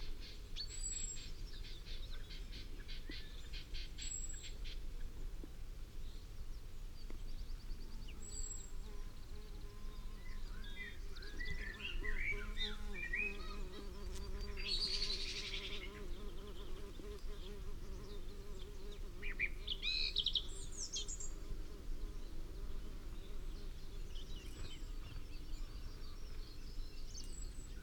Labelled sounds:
Song Thrush (Turdus philomelos)
- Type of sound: song